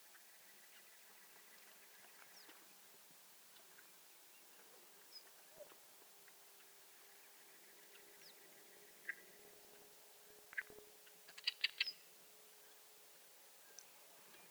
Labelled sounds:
Cactus Wren (Campylorhynchus brunneicapillus)